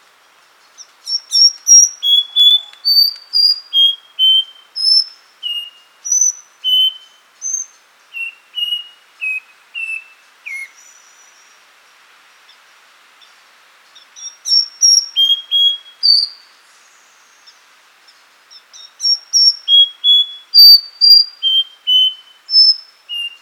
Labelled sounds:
Northern Nightingale-Wren (Microcerculus philomela)
- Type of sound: song